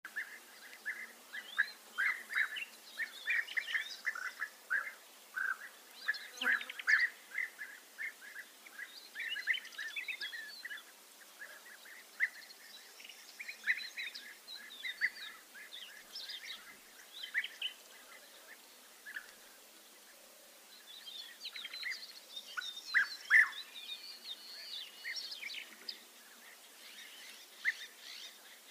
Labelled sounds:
European Bee-eater (Merops apiaster)
- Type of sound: begging call, call, flight call, song
- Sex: female, male
- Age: juvenile
- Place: cortijo los carrizos, castilblanco de los arroyos, sevilla, andalucía, Spain
- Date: 2016-05-25
- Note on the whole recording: Parte 2 de 3. Grabación realizada en el portal de entrada de una gran hacienda que consta de una gran explanada de cemento, una tapia alta semiciruclar y varias cancelas así como un cable de alta tensión. La convinación de estos factores, un área despejada y posaderos altos, hace que sea el lugar elegido por un gran grupo de abejarucos para sus cortejos. Además se oyen otras especies, entre ellas algunas golondrinas que presumiblemente anidan en alguna casa de la zona